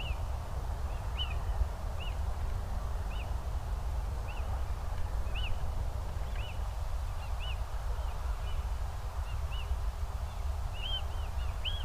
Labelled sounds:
Little Owl (Athene noctua)
- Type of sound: call